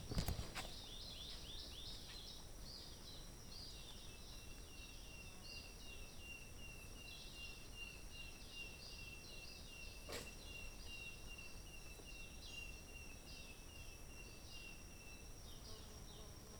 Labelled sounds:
Grey-capped Cicadabird (Edolisoma remotum)
- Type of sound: call
- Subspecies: saturatius
- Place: Forest track above Imbu Rano Lodge, Kolombangara, New Georgia Group, Western Province, Solomon Islands
- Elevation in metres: 260
- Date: 2023-09-09 15:00
- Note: Two song types, the whistled series and then this buzzier version